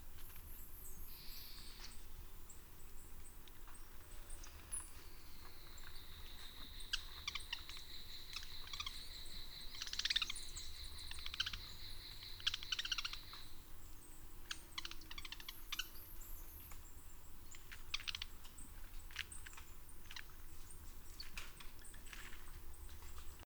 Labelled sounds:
Buffy Tuftedcheek (Pseudocolaptes lawrencii)